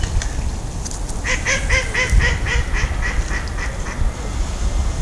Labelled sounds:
Mallard (Anas platyrhynchos)
- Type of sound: call
- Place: Arrondissement Sint-Niklaas (near Temse), Oost-Vlaanderen, Vlaams Gewest, Belgium
- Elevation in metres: 30
- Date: 2022-12-18 13:49